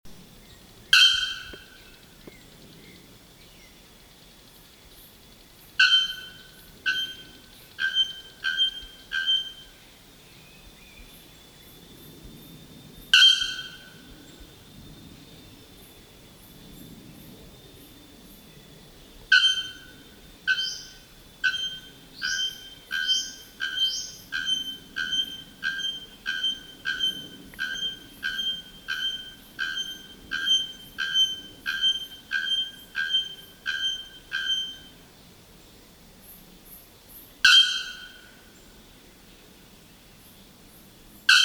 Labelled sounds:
Bare-throated Bellbird (Procnias nudicollis)
- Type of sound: song
- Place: Atibaia, SP, Brazil
- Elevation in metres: 800
- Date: 2013-12-09 08:30